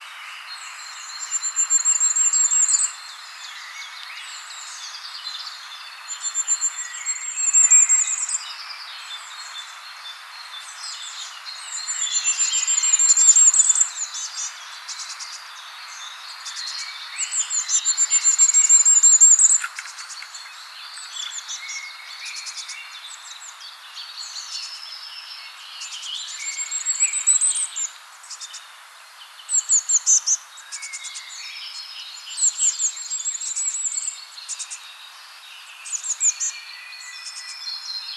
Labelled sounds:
Common Firecrest (Regulus ignicapilla)
- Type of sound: song
- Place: Augsburg, Lech km 47, 0--km 50, 4, Germany
- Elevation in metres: 500
- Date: 2014-03-22 08:30
- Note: In mixed forest...riverside